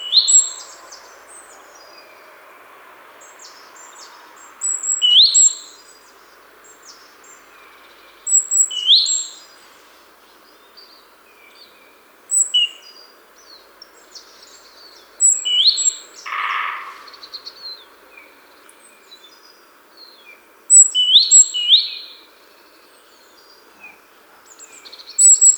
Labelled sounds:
Great Tit (Parus major)
- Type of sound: call